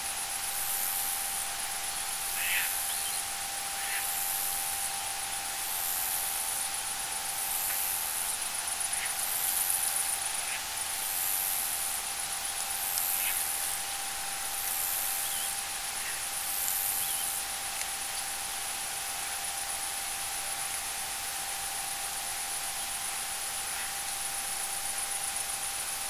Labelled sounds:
Caspian Tern (Hydroprogne caspia)
- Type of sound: nocturnal flight call
- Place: Saint-Vincent-sur-Jard, Vendée, Pays de la Loire, France
- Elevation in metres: 10
- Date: 2020-09-11 00:04
- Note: Caspian tern ? Adult + 1cy Thoughts welcome SM4 High pass filter 1 kHz Pre-Amp 26 dB Gai, 16 dB